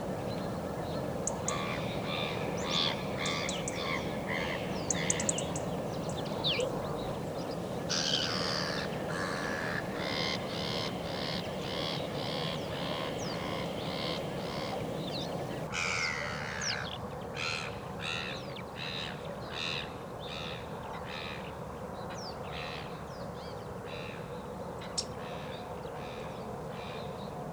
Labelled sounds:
Black-headed Gull (Chroicocephalus ridibundus)
- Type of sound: flight call
- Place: Genêts, Manche, Normandie, France
- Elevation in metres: 10
- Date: 2021-12-02 08:30